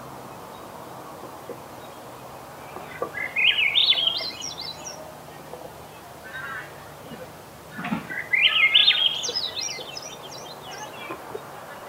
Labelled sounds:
Swainson's Thrush (Catharus ustulatus)
- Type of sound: song